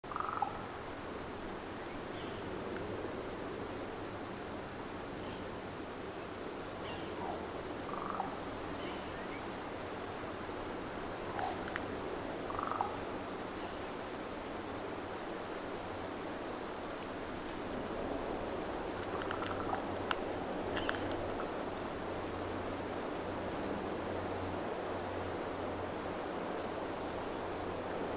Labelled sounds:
Northern Raven (Corvus corax)
- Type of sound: call
- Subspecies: principalis
- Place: Boston Hollow Road, Ashford, Windham County, Connecticut, United States
- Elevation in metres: 220
- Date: 2017-05-03 16:00
- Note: Several recordings of this same bird. Pair usually nests nearby